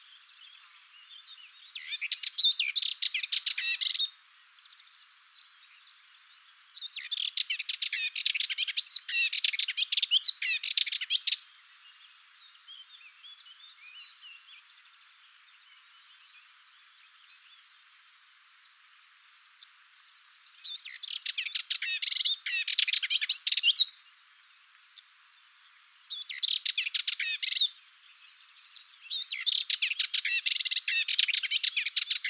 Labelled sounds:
Sardinian Warbler (Curruca melanocephala)
- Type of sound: song
- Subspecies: melanocephala
- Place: Arbus, Provincia del Medio Campidano, Sardegna, Italy
- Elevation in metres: 100
- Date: 2017-05-12 09:30